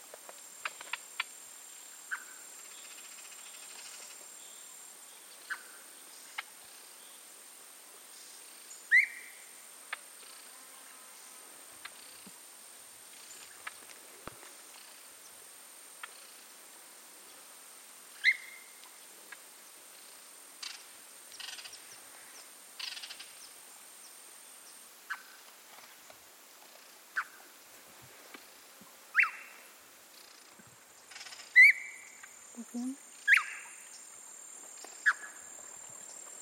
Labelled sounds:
Blue Mockingbird (Melanotis caerulescens)
- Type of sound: call